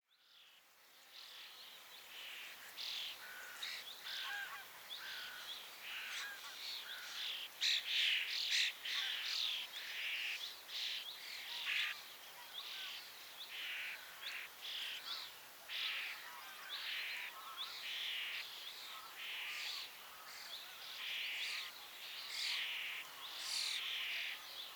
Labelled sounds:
Common Starling (Sturnus vulgaris)
- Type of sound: begging call
- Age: juvenile
- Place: Skåraviken, Nyköping Municipality, Södermanlands län, Sweden
- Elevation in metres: 20
- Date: 2022-06-07
- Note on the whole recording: grupo de jóvenes aún parcialmente alimentados por sus padres. grabado en un pequeño bosquete en área abierta cerca de una gran laguna